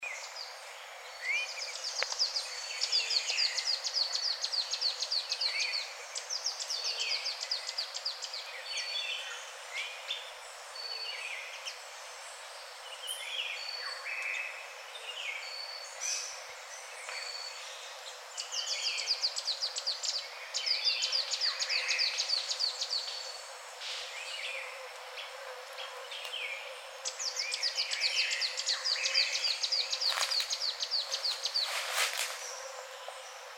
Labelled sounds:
Orange-bellied Antwren (Terenura sicki)
- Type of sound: song
- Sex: female, male
- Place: Pernambuco, Brazil
- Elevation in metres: 460
- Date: 2012-11-25 07:30